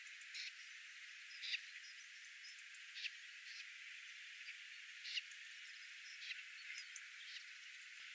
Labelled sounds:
Common Snipe (Gallinago gallinago)
- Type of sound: flight call
- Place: Réthoville, Manche, Normandie, France
- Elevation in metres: 0
- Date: 2018-11-05 16:30